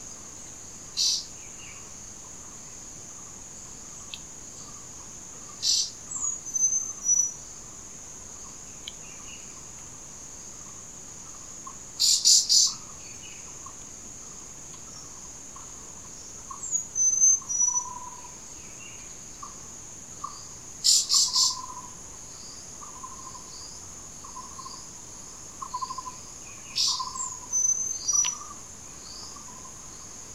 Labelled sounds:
Small Niltava (Niltava macgrigoriae)
- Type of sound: call, song
- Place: Doi Phu Kha National Park (near Tambon Phu Kha), Amphoe Pua, Chang Wat Nan, Thailand
- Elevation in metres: 1200
- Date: 2021-02-22 16:30